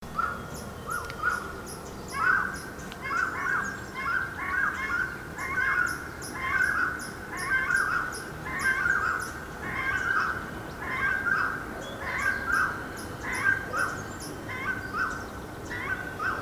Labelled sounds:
Buffy-crowned Wood Partridge (Dendrortyx leucophrys)
- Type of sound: song
- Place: Parque Ecológico Cayalá, Guatemala
- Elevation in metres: 1500
- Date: 2018-02-25 7:30